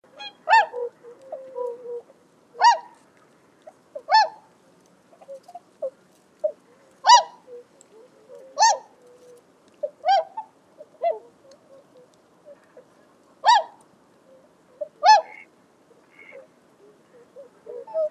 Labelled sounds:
Tundra Swan (Cygnus columbianus)
- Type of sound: alarm call
- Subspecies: bewickii
- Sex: male
- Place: Gmina Zatory (near Burlaki), pułtuski, mazowieckie, Poland
- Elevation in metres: 70
- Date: 2015-03-07 15:00